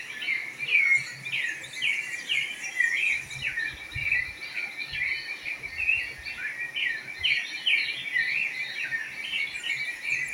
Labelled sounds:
Clay-colored Thrush (Turdus grayi)
- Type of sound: song
- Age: adult
- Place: El Valle de Antón, Coclé Province, Panama
- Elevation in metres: 600
- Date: 2022-04-04 06:00